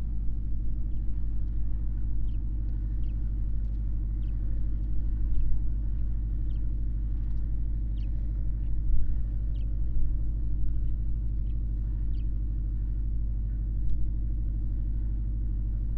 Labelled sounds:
Desert Sparrow (Passer simplex)
- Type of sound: call